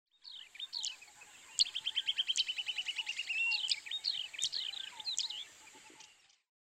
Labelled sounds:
Zitting Cisticola (Cisticola juncidis)